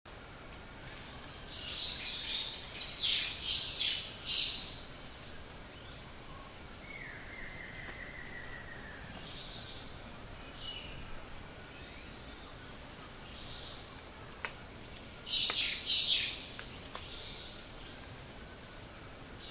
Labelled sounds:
Sulphury Flycatcher (Tyrannopsis sulphurea)
- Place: PNN Chiribiquete, cunaré- Amú, Colombia
- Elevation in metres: 350
- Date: 2001-01-02